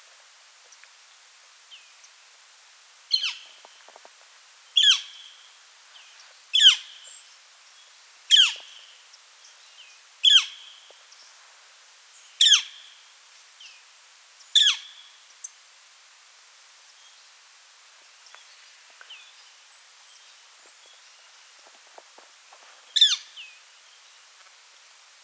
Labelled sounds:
Northern Flicker (Colaptes auratus)
- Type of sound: call
- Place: Tepenahuac Milpa Alta, Mexico
- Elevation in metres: 2600
- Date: 2021-01-31 07:00
- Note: Mic, parabólico MA1Len 13" en TASCAM DR-40X